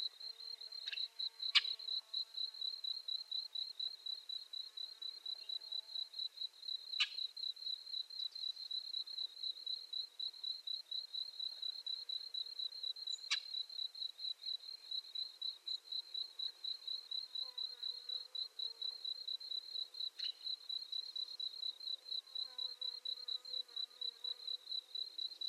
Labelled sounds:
Scott's Oriole (Icterus parisorum)